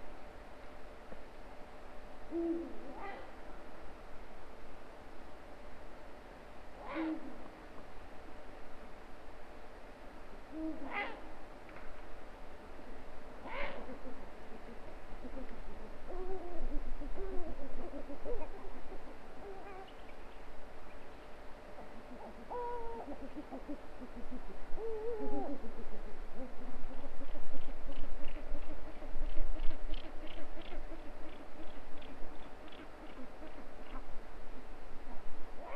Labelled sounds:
Eurasian Eagle-Owl (Bubo bubo)
- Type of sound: display